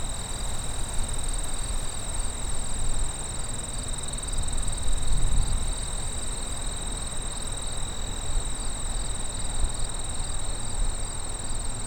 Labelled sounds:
Four-spotted tree cricket (Oecanthus quadripunctatus)
- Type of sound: calling song